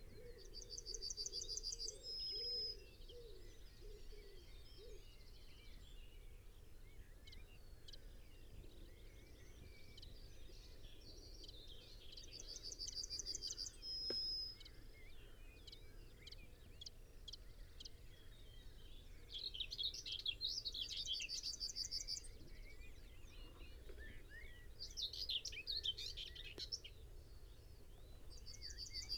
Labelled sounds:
Common Chiffchaff (Phylloscopus collybita)
- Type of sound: song